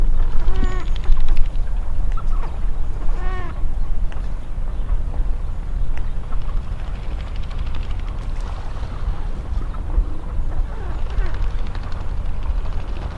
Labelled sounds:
Tufted Duck (Aythya fuligula)
- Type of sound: call
- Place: Kreuzlingen, Kreuzlingen, Thurgau, Switzerland
- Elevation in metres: 400
- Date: 2016-12-23 00:00
- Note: This call should be of tufted duck as no other similar birds were close by, but I couldn't see which exact bird in the flock was calling. This recording might be part of other recordings that I've uploaded from that day. Amongst those recordings are longer ones, giving more context to this recording. Time of day unknown (not at night)